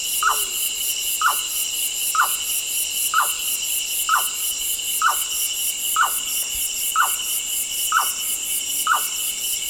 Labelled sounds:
Brown Nightjar (Veles binotatus)
- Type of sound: song
- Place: Abrufo forest, Ghana
- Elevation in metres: 190
- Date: 2018-02-06 18:30